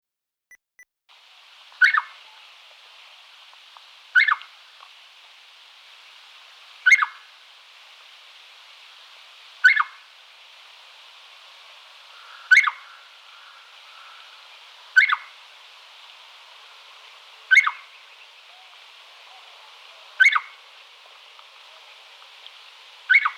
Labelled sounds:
Spot-breasted Scimitar Babbler (Erythrogenys mcclellandi)
- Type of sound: song
- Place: Chin Hills, Myanmar